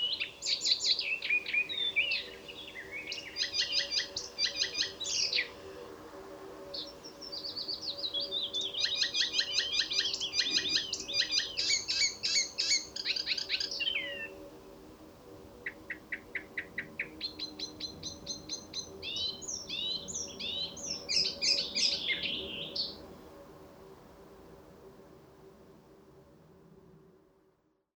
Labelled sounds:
Icterine Warbler (Hippolais icterina)
- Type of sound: song